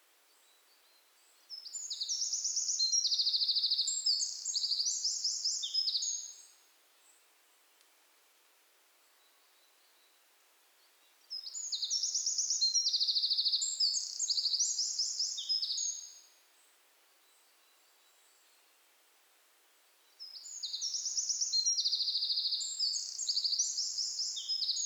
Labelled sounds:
Eurasian Wren (Troglodytes troglodytes)
- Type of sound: song